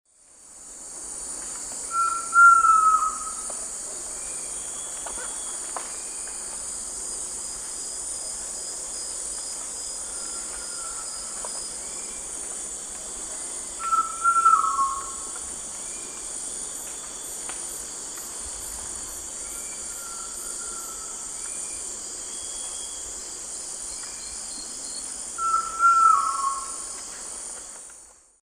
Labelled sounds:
Ochre-striped Antpitta (Grallaria dignissima)
- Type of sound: song
- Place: Orellana: Laguna Añangu ('Napo Wildlife Center'), s-bank Río Napo, Ecuador
- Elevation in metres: 225